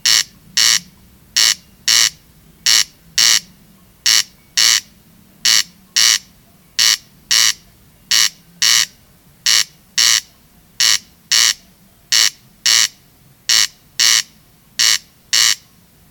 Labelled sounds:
Corn Crake (Crex crex)
- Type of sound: song